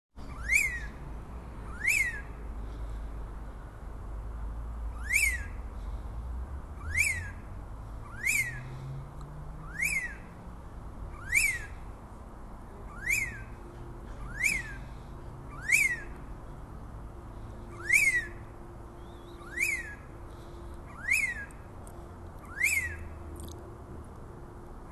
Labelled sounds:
Blue-faced Honeyeater (Entomyzon cyanotis)
- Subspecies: albipennis
- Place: Wishart, Brisbane City, Queensland, Australia
- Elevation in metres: 30
- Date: 2021-07-26 15:00